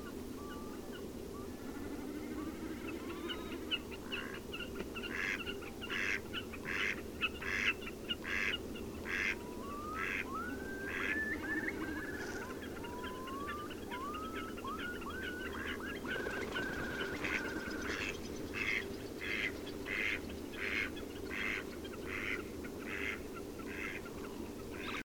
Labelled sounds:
Common Snipe (Gallinago gallinago)
- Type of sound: song